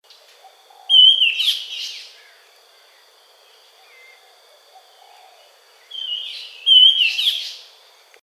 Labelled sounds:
Javan Black-capped Babbler (Pellorneum capistratum)
- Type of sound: song
- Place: Carita, Java, Indonesia
- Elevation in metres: 100
- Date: 2009-07-14